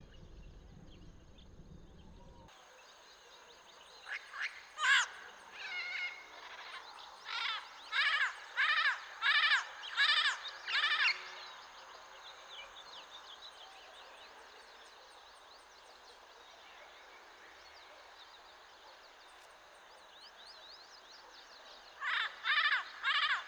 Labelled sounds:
Yellow-headed Amazon (Amazona oratrix)
- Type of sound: call, flight call
- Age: adult
- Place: Oaxaca, San Augustin Etla, terreno de Golf, Mexico
- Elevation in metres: 1700
- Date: 2020-08-03 08:30
- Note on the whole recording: wildtronics mono amplificado tascam DR05 audacity normalized -10db aufilter